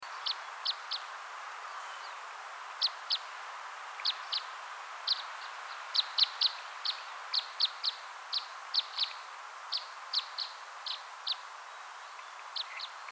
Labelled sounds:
Red Crossbill (Loxia curvirostra)
- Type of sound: call
- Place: Mt Baker-Snoqualmie NF, Washington (not exact location), United States
- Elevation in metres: 1200
- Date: 2015-06-16 14:00
- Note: [Type (3) determined by Alan Knue] Same bird as XC268603